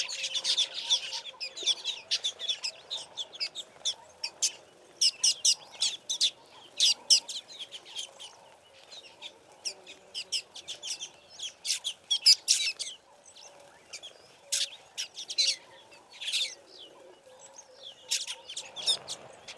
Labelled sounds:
Red-billed Quelea (Quelea quelea)
- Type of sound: song
- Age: adult
- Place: Makana Local Municipality (near Fort Brown), Western District, Eastern Cape, South Africa
- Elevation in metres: 600
- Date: 2021-05-01 08:00
- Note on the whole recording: Songs from birds in a large flock sitting in bushes preening in the sun on a warm morning in autumn